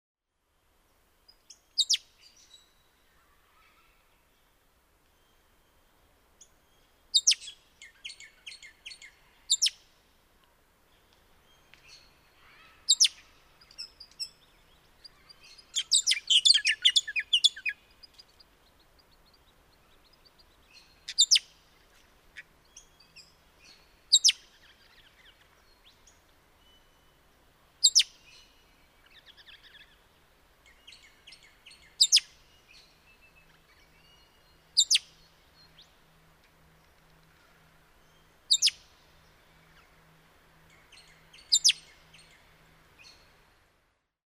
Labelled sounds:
Crescent Honeyeater (Phylidonyris pyrrhopterus)
- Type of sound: song and call
- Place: Dandenong Ranges National Park, Victoria, Australia
- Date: 2023-10-11 10:00